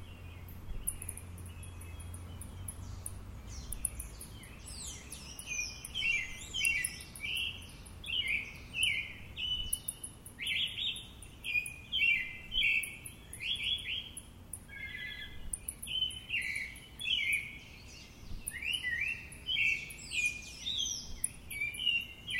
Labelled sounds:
Black-billed Thrush (Turdus ignobilis)
- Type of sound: dawn song